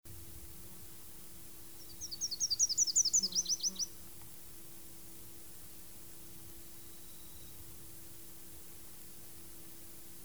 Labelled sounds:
Nashville Warbler (Leiothlypis ruficapilla)
- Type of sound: song
- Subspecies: ruficapilla
- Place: Réserve faunique des Chic-Chocs, PN Gaspésie, Quebec, Canada
- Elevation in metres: 600
- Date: 2006-06-28 11:10